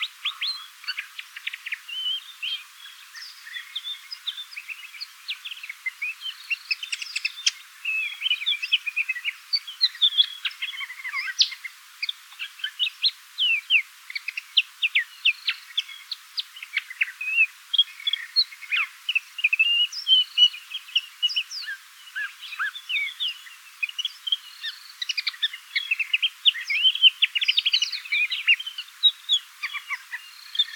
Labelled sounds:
Marsh Warbler (Acrocephalus palustris)
- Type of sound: song
- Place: City of Matlosana, Southern DC, North West, South Africa
- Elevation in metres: 1400
- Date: 2020-03-16 07:30
- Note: Bir4d calling from Acacia thicket